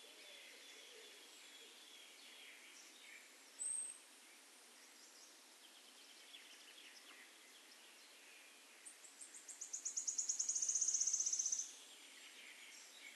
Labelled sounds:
Greater Spotted Eagle (Clanga clanga)
- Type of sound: call